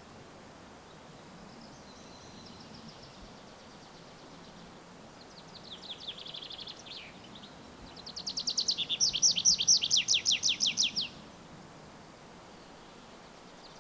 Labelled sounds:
Tree Pipit (Anthus trivialis)
- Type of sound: song